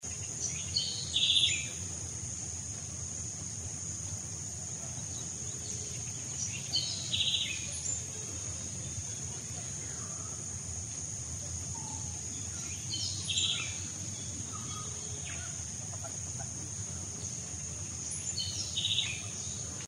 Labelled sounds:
House Wren (Troglodytes aedon)
- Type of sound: song
- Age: adult
- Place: Santa Luzia do Norte, Alagoas, Brazil
- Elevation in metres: 10
- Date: 2020-09-12 08:30